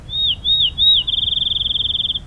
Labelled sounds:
Field Sparrow (Spizella pusilla)
- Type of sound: song
- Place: Lower Township (near Cape May), Cape May County, New Jersey, United States
- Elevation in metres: 0
- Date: 2017-04-12 08:00
- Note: The bird was id'd by by Merlin app as probably an Eastern Pheobe but the call does not seem to match online recordings